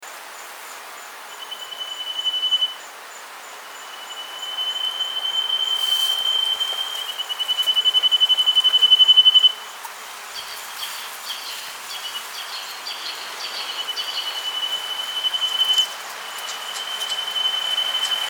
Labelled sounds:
Trilling Cisticola (Cisticola woosnami)
- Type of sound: song
- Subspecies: lufira
- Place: Malawi - Luwawa Forest Lodge area, Mzimba, Northern Region, Malawi
- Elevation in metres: 1600
- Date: 2015-11-28 15:31
- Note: Two birds on this track